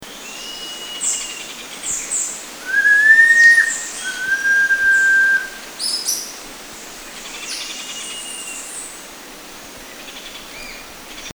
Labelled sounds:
Eastern Striolated Puffbird (Nystalus striolatus)
- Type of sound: canto
- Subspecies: torridus
- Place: Serra da Curiosidade, Carolina-MA, Maranhão, Brazil
- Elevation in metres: 330
- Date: 2016-04-16 10:20
- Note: habitat:Mata Úmida de Baixão; recorder:Sony PCM-M10; microphone:Sennheiser ME-066; volume setting:6.; weather:Ensolarado